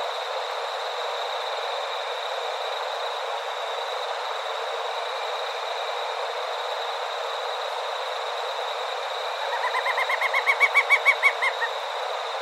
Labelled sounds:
Koepcke's Screech Owl (Megascops koepckeae)
- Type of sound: song